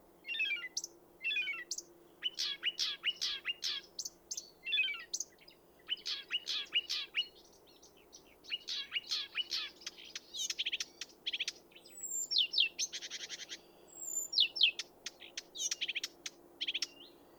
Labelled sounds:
Blyth's Reed Warbler (Acrocephalus dumetorum)
- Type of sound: song